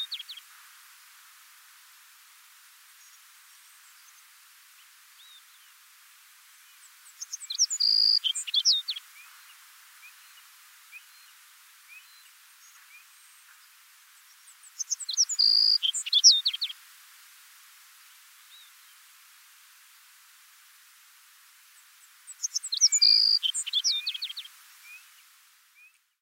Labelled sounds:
Vesper Sparrow (Pooecetes gramineus)
- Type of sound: song
- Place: Mima Mounds, Thurston County, Washington, United States
- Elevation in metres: 70
- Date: 2017-06-17 11:30
- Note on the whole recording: So, this is the bird I have named Hopeful. He's been hanging out in this location for several years now, and as far as I have seen, he's the only Vesper Sparrow here. He's constantly surrounded instead by Savannah Sparrows, and I believe he has picked up some song elements from them over the years, and so he now sounds like this. Yes, he is a Vesper Sparrow. Well-documented by me and many others, photographed, etc. His song is just very strange. Hopeful has a specific territory in the mounds (accurate to the meter when we relocate him) that he returns to each year, and he sings his little heart out in it. (Male is assumed, since male and female Vespers are similar.) When singing, he goes to a prominent perch over the tallest grasses (small scrub brush, short deciduous tree seedlings, fenceposts, etc.) much like the Savannah Sparrows. He doesn't seem to associate with the Savannahs, and we have seen them in conflict before. Weather: cool (around 60 degrees F), mostly cloudy (but still bright), occasional winds but usually calm with gentle or no breeze. Light amplification, and high pass filter used to cut out worst of wind noise